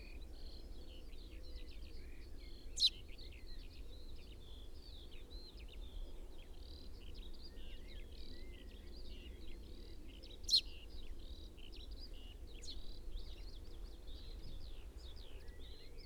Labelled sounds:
Common Chaffinch (Fringilla coelebs)
- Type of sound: call